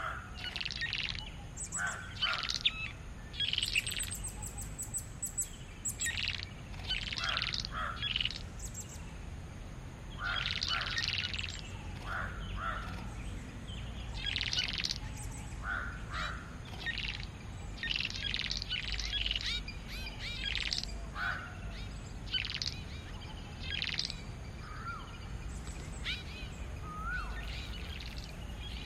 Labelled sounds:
Sri Lanka Swallow (Cecropis hyperythra)
- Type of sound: call, song, hatchling or nestling
- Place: Baduraliya Bus Stand (near Kamburawala), Kalutara, Western Province, Sri Lanka
- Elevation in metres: 30
- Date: 2020-03-23 08:30